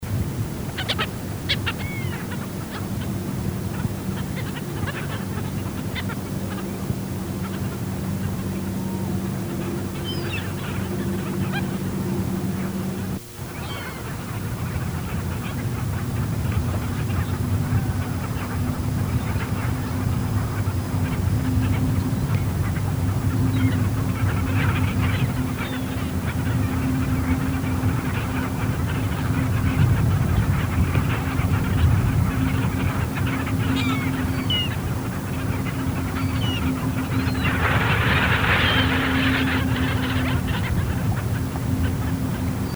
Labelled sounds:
Black Skimmer (Rynchops niger)
- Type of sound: birds
- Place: Peru Ica: Paracas 0 call, calls, Peru
- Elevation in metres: 150
- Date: 1987-05-10